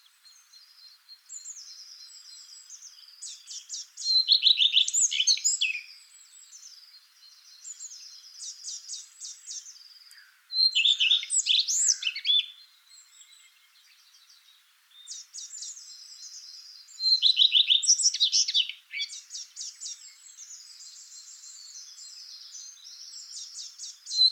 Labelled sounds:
Common Redstart (Phoenicurus phoenicurus)
- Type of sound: song